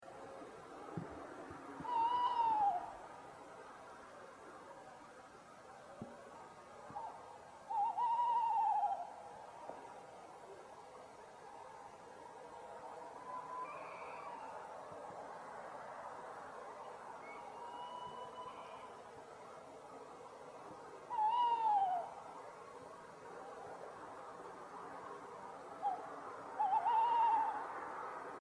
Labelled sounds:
Tawny Owl (Strix aluco)
- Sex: male
- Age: adult
- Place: Stainach-Pürgg (near Stambach), Liezen, Steiermark, Austria
- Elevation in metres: 700
- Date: 2022-02-03 19:30